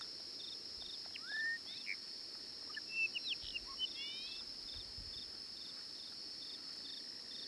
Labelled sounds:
Dupont's Lark (Chersophilus duponti)
- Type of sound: song
- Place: Campo de Belchite (near Codo), Zaragoza, Aragon, Spain
- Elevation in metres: 260
- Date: 2022-05-18 05:30